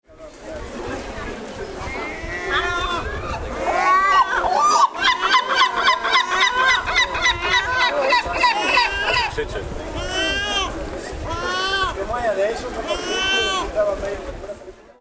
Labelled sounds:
Yellow-legged Gull (Larus michahellis)
- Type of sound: call
- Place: Venice (near Venezia), Città Metropolitana di Venezia, Veneto, Italy
- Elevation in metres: 0
- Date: 2013-09-28 13:00